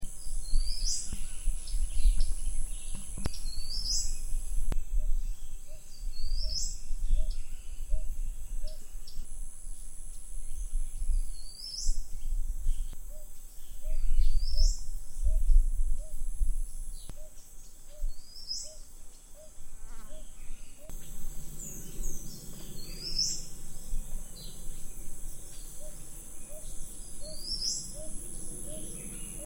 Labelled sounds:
Canebrake Wren (Cantorchilus zeledoni)
- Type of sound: song
- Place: Finca 79, Bocas del Toro Province, Panama
- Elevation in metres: 100
- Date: 2010-10-27 10:00
- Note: Considered by many authorities to be a distinct species, Canebrake Wren